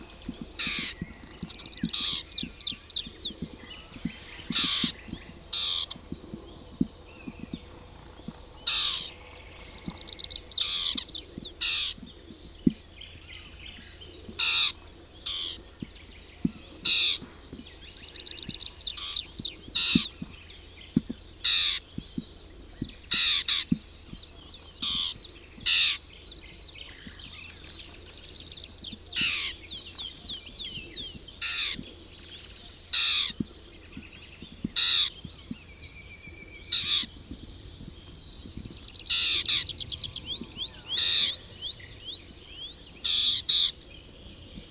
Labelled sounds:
Dartford Warbler (Curruca undata)
- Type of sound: call
- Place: Arrondissement de Mont-de-Marsan (near Arx), Landes, Nouvelle-Aquitaine, France
- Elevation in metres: 140
- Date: 2022-04-28 10:00